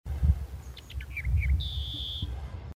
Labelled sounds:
African Yellow Warbler (Iduna natalensis)
- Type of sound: song
- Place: Phalombe, Southern Region, Malawi
- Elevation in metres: 2100
- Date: 2013-12-18 07:00